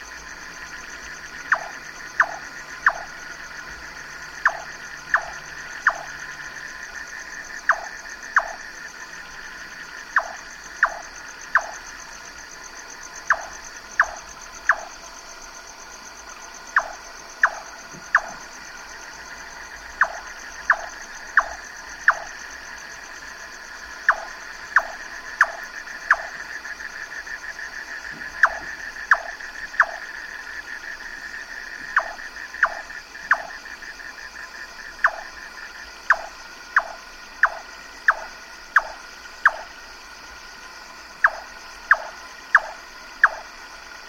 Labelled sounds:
Large-tailed Nightjar (Caprimulgus macrurus)
- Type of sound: song
- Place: Corbett NP, Uttaranchal, India
- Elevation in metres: 600